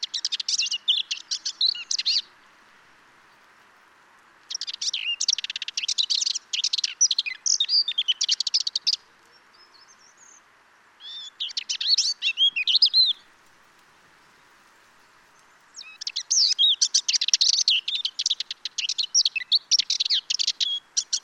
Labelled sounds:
Eastern Subalpine Warbler (Curruca cantillans)
- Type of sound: song